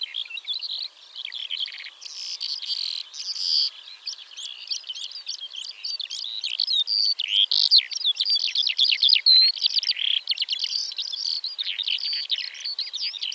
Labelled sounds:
Calandra Lark (Melanocorypha calandra)
- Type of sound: song